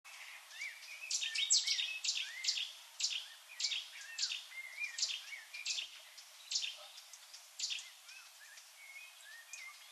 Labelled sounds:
Cetti's Warbler (Cettia cetti)
- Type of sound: call
- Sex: male
- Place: vado del río quema, aznalcázar, sevilla, andalucía, Spain
- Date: 2016-02-24
- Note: Grabación recogida por audiotrampeo en un bosque galería de álamos, que recién empiezan a brotar, con una gran fronda en su base de herbáceas y zarzamoras. Cerca está el famoso vado del río Quema que tiene gran afluencia humana por las peregrinaciones del Rocío y un bosque abierto de árboles variados